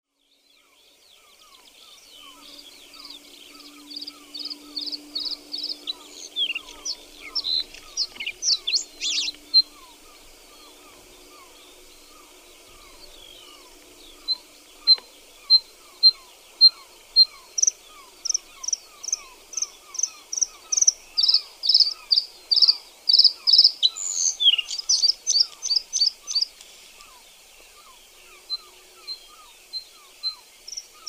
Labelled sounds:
Bluethroat (Luscinia svecica)
- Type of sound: song
- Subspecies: cyanecula
- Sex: male
- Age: adult
- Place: Ballum Enge, Varde, South Jylland, Denmark
- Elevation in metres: 0
- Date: 2009-04-24 06:45